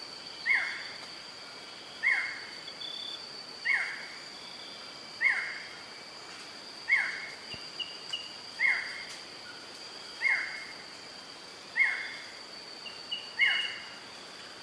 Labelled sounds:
Barred Forest Falcon (Micrastur ruficollis)
- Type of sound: song